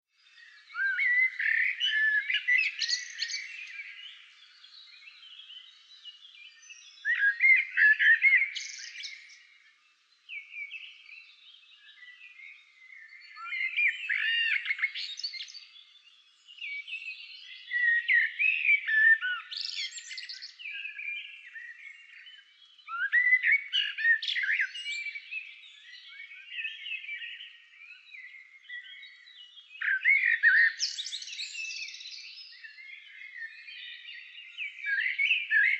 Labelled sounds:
Common Blackbird (Turdus merula)
- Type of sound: song
- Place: Waharday, Luxembourg, Belgium
- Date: 2007-05-13 08:30